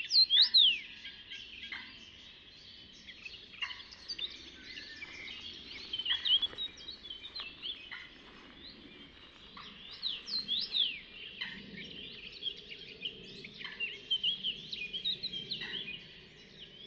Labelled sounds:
Common Rosefinch (Carpodacus erythrinus)
- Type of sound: song